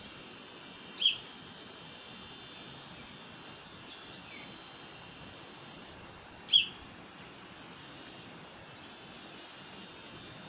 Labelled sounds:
Thick-billed Euphonia (Euphonia laniirostris)
- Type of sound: call
- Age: juvenile
- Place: El Valle de Antón, Coclé Province, Panama
- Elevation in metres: 600
- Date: 2021-04-26 07:58
- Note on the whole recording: A chirping, grey juvenile being closely attended to by an adult male (presumably its father)